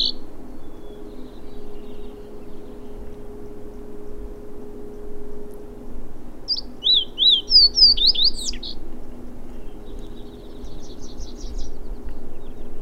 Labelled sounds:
Slate-colored Fox Sparrow (Passerella schistacea)
- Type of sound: song